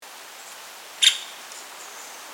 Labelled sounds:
Nuttall's Woodpecker (Dryobates nuttallii)
- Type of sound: call
- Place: Picchetti Ranch Open Space Preserve, Santa Clara, California, United States
- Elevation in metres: 240
- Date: 2012-09-09 09:30